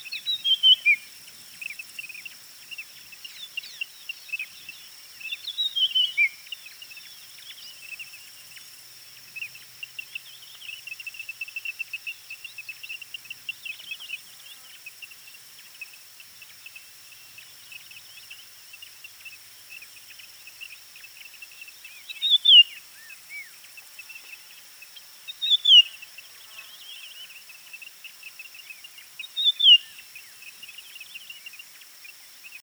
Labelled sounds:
Red-winged Lark (Mirafra hypermetra)
- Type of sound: song